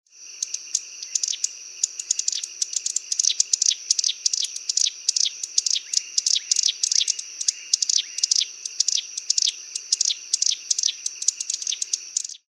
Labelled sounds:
Neddicky (Cisticola fulvicapilla)